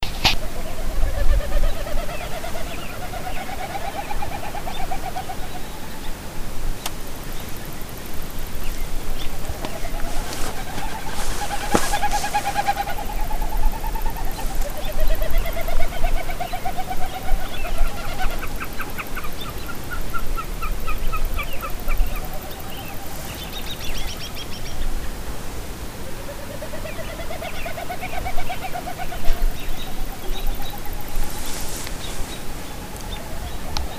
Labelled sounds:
Wilson's Snipe (Gallinago delicata)
- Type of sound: winnowing
- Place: Fuqua Flat, United States
- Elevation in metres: 1600
- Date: 2010-05-25 20:54